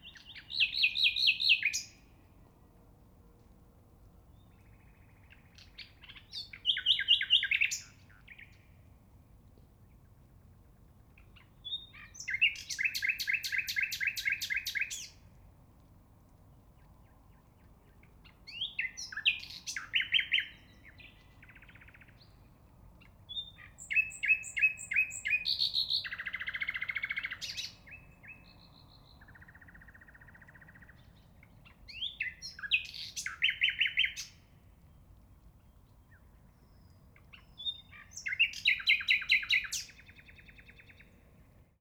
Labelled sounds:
Common Nightingale (Luscinia megarhynchos)